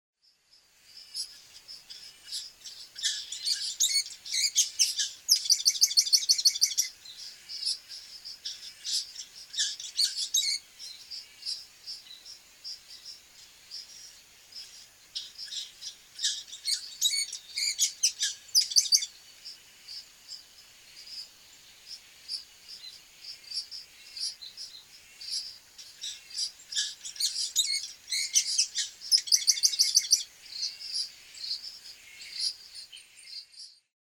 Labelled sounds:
White-throated Hummingbird (Leucochloris albicollis)
- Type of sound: song
- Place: Rincon del Indio (El Cocuyo), Punta del Este, Maldonado, Uruguay
- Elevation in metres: 12
- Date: 2005-02-16